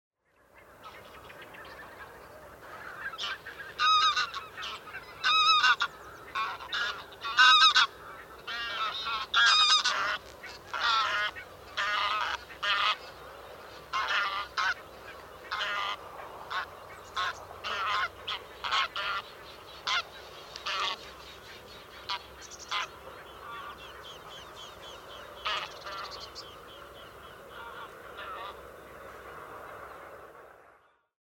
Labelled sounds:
Greylag Goose (Anser anser)
- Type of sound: call, flight call
- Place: Doelpolder, Doel, Oost-Vlaanderen, Belgium
- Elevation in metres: 0
- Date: 2020-11-23 09:00